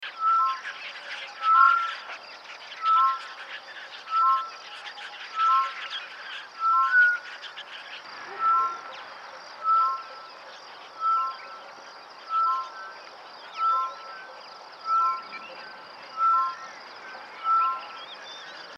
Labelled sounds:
Tropical Boubou (Laniarius major)
- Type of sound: call
- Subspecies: ambiguus
- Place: PDs Patch, W of Arusha, Arusha Region, Tanzania
- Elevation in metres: 1400
- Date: 2017-11-07 08:12